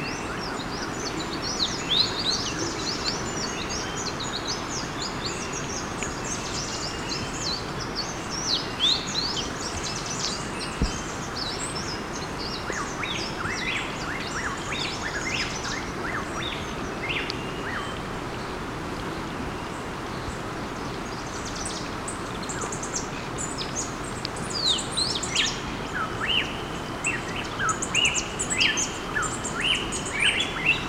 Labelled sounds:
Plain-tailed Wren (Pheugopedius euophrys)
- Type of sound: song